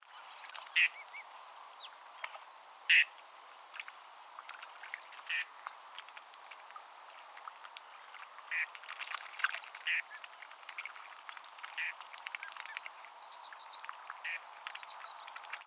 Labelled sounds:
Whiskered Tern (Chlidonias hybrida)
- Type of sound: flight call
- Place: Landkreis Vorpommern-Greifswald (near Murchin), Mecklenburg-Vorpommern, Germany
- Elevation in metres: 0
- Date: 2020-07-18 07:30